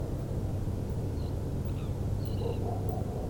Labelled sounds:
Sandwich Tern (Thalasseus sandvicensis)
- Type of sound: nocturnal flight call
- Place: Ferrol (cerca de Narón), A Coruña, Galicia, Spain
- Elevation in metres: 10
- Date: 2021-09-20 00:30